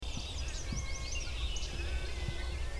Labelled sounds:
Red-necked Grebe (Podiceps grisegena)
- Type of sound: call
- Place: Wood Buffalo (near Fort McMurray), Division No. 16, Alberta, Canada
- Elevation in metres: 260
- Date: 2013-06-01 05:00